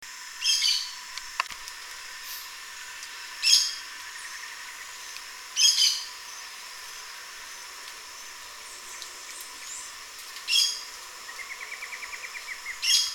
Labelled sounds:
Yellow-chevroned Parakeet (Brotogeris chiriri)
- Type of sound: song
- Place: Três Lagoas, Mato Grosso do Sul, Brazil
- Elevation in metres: 320
- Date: 2016-10-22 07:00
- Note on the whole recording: FCF1937 - Fonoteca Casa da Floresta